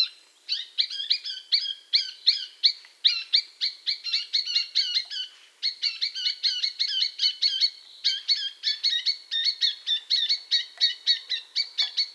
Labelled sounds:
Corsican Nuthatch (Sitta whiteheadi)